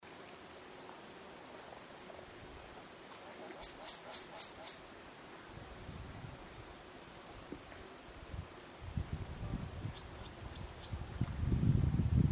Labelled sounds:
Tit-like Dacnis (Xenodacnis parina)
- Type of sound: flight call, song
- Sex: female, male
- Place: Azuay, Ecuador
- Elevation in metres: 4000
- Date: 2014-10-29 09:30